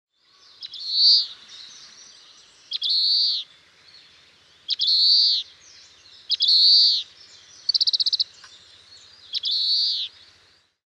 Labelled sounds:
Grey-capped Greenfinch (Chloris sinica)
- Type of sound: song
- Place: Mi-ike, Miyazaki Prefecture, Japan
- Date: 2015-05-24 5:30